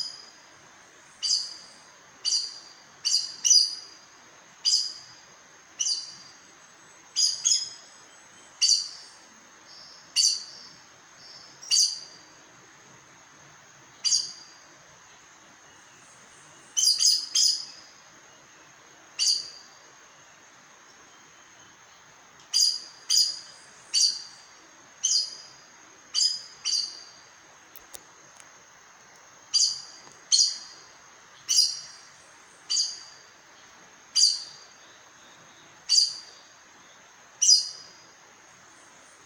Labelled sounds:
Collared Aracari (Pteroglossus torquatus)
- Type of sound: song